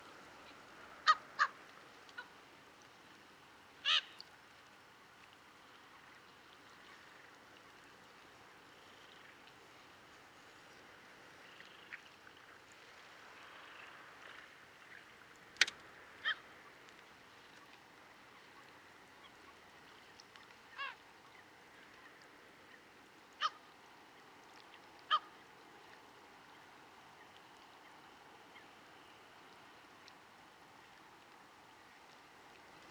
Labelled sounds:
Slender-billed Gull (Chroicocephalus genei)
- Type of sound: call
- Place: Arrondissement d'Arles (near Arles), Bouches-du-Rhone, Provence-Alpes-Côte d'Azur, France
- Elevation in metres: 0
- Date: 2023-04-07 08:30